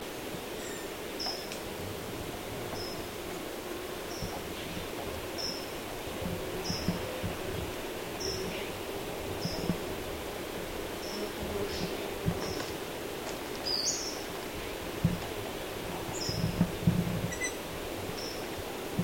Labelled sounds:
Long-eared Owl (Asio otus)
- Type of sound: begging call
- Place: Lake Hughes Road, Los Angeles County, California, United States
- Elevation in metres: 600
- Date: 2016-05-05 19:44
- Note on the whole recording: Fledgling begging calls recorded a few minutes after sunset. Several diurnal birds are also audible. Recorded in thick trees along a riparian corridor with an active creek. Equipment: Sony PCM-M10, Sennheiser ME62, and a Telinga 22 inch parabola. Modifications to the file: cropped